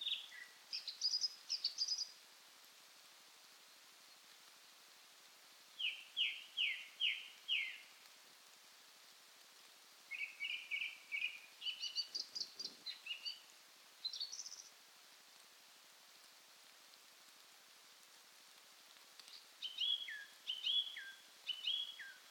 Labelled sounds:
Song Thrush (Turdus philomelos)
- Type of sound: song